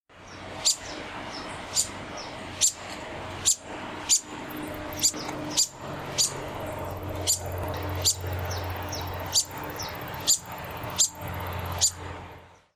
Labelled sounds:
Flutist Wren (Microcerculus ustulatus)
- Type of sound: call
- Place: La Escalera, Bolívar, Venezuela
- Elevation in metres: 1400
- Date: 2015-02-05 00:00